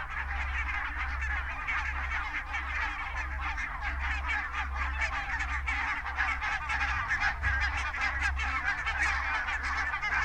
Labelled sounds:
Barnacle Goose (Branta leucopsis)